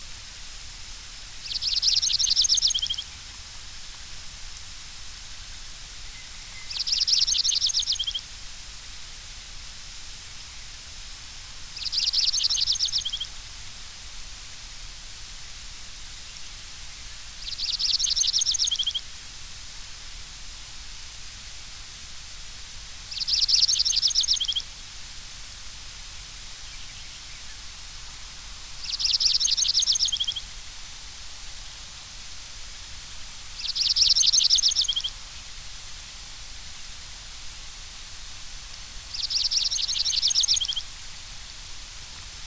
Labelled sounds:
Ochre-breasted Pipit (Anthus nattereri)
- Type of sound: song
- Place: Serra da Canastra, Minas Gerais, Brazil
- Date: 2004-08-03 06:15
- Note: ID certainty 100%. (Archiv. tape 329 side B track 23 seq. B)